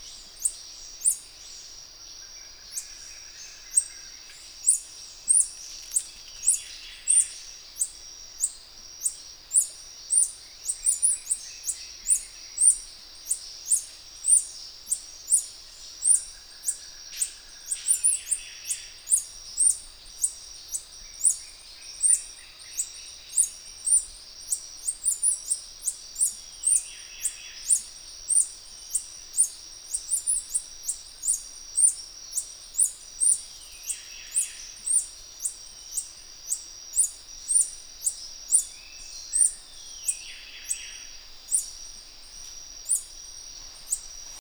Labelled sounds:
Grey-chinned Hermit (Phaethornis griseogularis)
- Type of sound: lekking